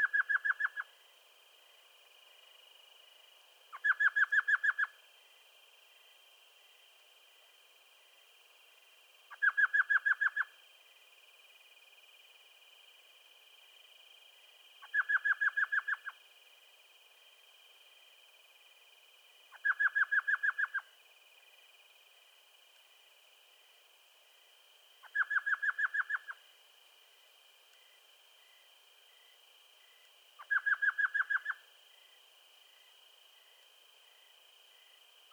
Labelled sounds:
Elf Owl (Micrathene whitneyi)
- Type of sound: song